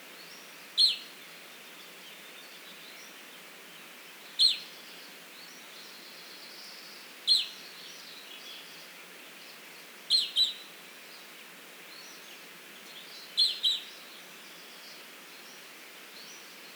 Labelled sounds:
Evening Grosbeak (Hesperiphona vespertina)
- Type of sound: call